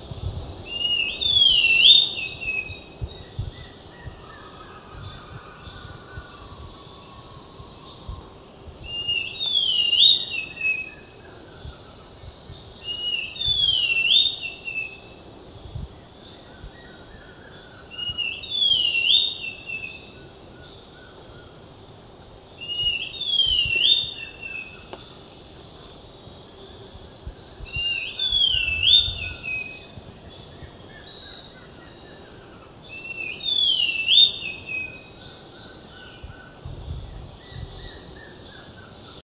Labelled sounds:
Foothill Schiffornis (Schiffornis aenea)
- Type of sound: song